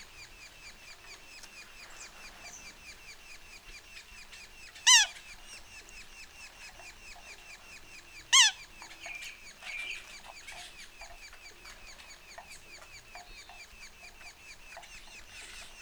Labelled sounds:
Red-naped Sapsucker (Sphyrapicus nuchalis)
- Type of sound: call